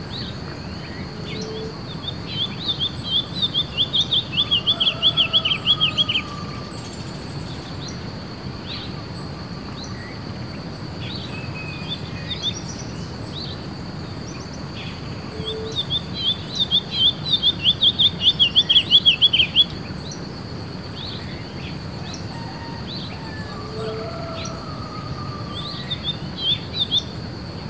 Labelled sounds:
Olive-crowned Yellowthroat (Geothlypis semiflava)
- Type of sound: song